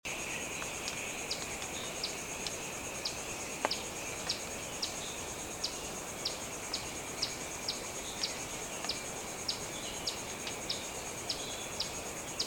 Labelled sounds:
Common Bush Tanager (Chlorospingus flavopectus)
- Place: Vereda Carrizal, Sisavita, Colombia
- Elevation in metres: 2150
- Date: 2002-03-31